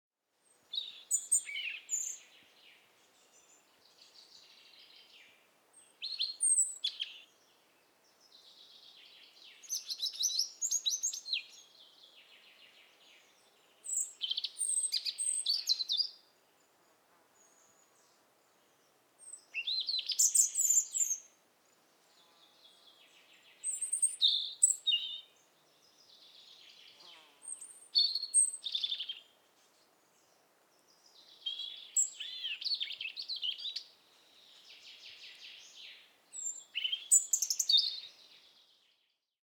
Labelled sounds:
European Robin (Erithacus rubecula)
- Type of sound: song
- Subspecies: hyrcanus
- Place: Tovidarreh, Mazandaran Province, Iran
- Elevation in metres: 1400
- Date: 2022-04-20 10:30